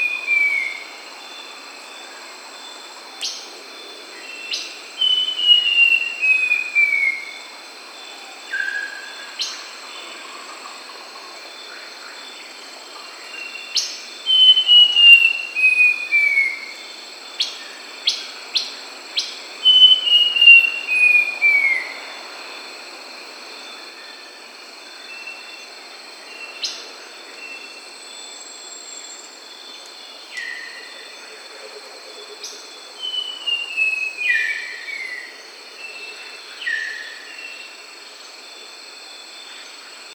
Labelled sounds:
Moustached Babbler (Malacopteron magnirostre)
- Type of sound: song